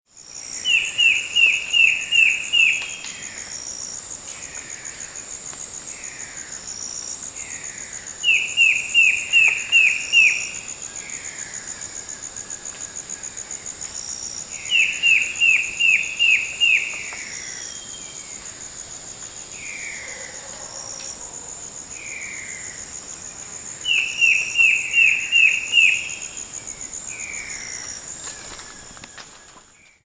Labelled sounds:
Black-headed Antbird (Percnostola rufifrons)
- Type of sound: song
- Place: Roura, Cacao, French Guiana
- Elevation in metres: 150
- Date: 2010-07-07